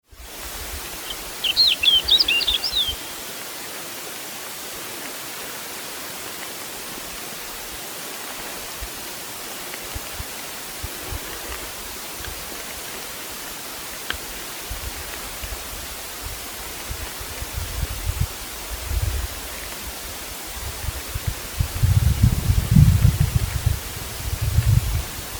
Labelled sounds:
Snow Bunting (Plectrophenax nivalis)
- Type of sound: song
- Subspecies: vlasowae
- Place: Milkovsky District, Kamchatka Krai, Russian Federation
- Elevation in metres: 1300
- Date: 2019-06-23 07:00
- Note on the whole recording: Large interval between the song